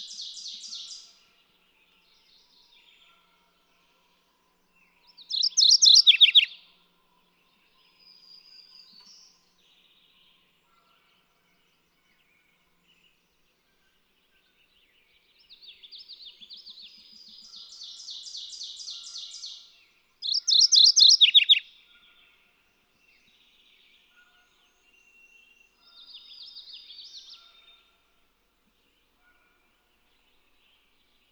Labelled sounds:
Mourning Warbler (Geothlypis philadelphia)
- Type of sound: song